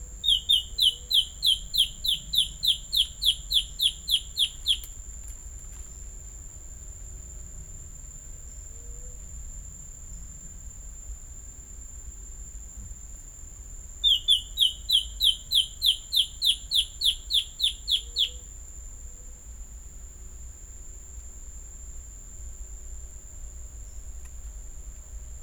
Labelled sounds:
Bare-crowned Antbird (Gymnocichla nudiceps)
- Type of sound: song